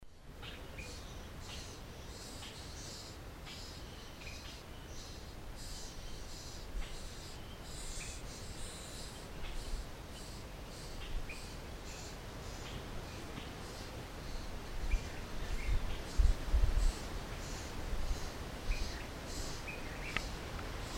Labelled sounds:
Velasquez's Woodpecker (Melanerpes santacruzi)
- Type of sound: begging call
- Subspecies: canescens
- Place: Marble Hill Farms, Jose Santos Guardiola, Bay Islands (Roatán), Honduras
- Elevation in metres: 20
- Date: 2014-06-07 06:00
- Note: Nestlings' begging calls, coming from inside a coconut palm trunk, with parent woodpeckers visiting frequently to bring food